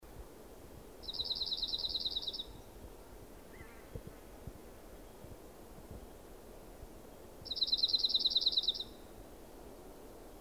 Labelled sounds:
Dark-eyed Junco (Junco hyemalis)
- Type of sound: song
- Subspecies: townsendi
- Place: Observatorio area, Sierra San Pedro Martir, Baja California, Mexico
- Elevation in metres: 2400
- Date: 2006-05-10